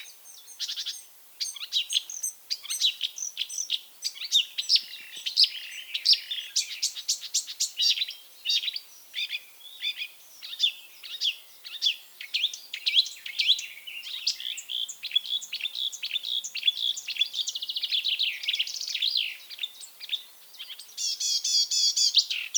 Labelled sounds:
Marsh Warbler (Acrocephalus palustris)